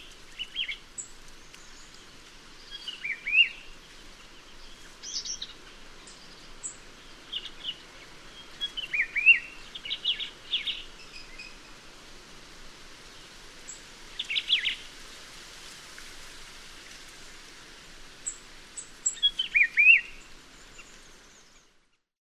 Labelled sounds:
Red-tailed Vanga (Calicalicus madagascariensis)